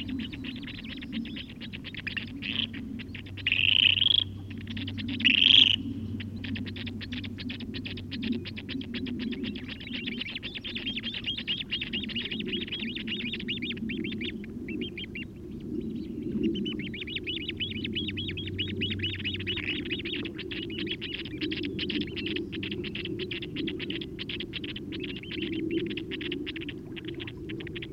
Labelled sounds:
Clark's Grebe (Aechmophorus clarkii)